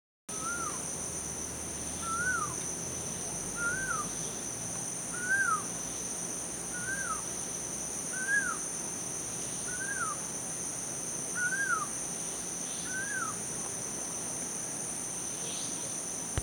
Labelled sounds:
Asian Koel (Eudynamys scolopaceus)
- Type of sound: song
- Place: Jiji Township (near Jiji), Nantou County, Taiwan
- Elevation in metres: 240
- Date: 2022-05-25 21:30